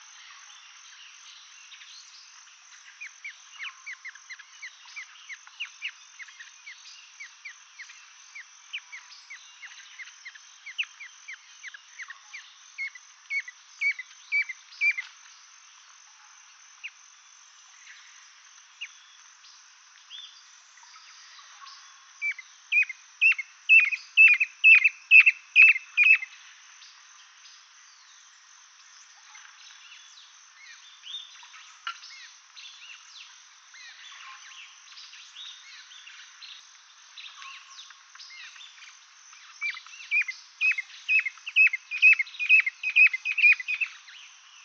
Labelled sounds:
Stripe-chested Antwren (Myrmotherula longicauda)
- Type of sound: call, song
- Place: Villa Rica area, Pasco (Hacienda Carmen), Peru
- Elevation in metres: 1600
- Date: 2015-06-07 16:30